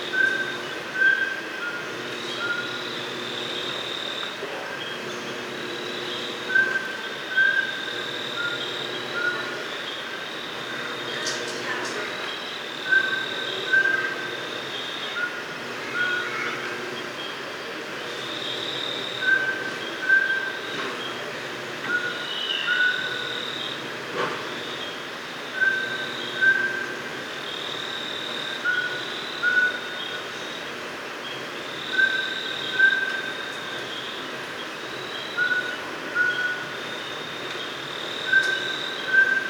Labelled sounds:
Mountain Scops Owl (Otus spilocephalus)
- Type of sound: song